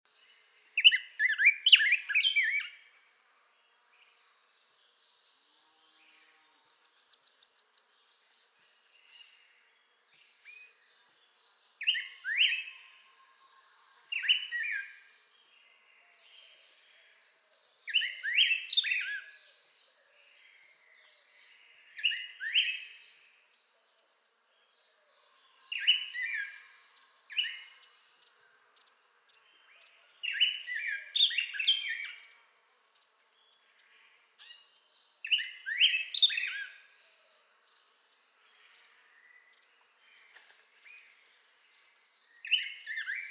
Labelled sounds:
Yellow Grosbeak (Pheucticus chrysopeplus)
- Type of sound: call, song
- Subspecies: dilutus
- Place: Minas Nuevas, Álamos, Sonora, Mexico
- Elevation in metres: 400
- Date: 2018-05-15 07:29
- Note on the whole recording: interval altered at 0:56; calls, especially after 4:26, including an occasional soft call, e.g., after 4:28 and 3:18; Arroyo Aguamarina